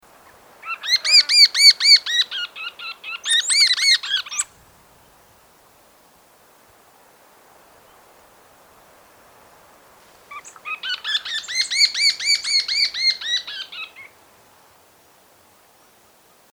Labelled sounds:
Abyssinian Scimitarbill (Rhinopomastus minor)
- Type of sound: song
- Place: Awash NP, Oromia, Ethiopia
- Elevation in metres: 1000
- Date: 2015-12-10